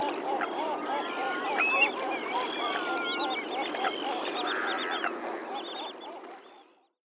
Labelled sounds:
Common Ringed Plover (Charadrius hiaticula)
- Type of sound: call
- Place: Chablais de Cudrefin, VD, Switzerland
- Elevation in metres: 420
- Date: 2018-04-25 09:20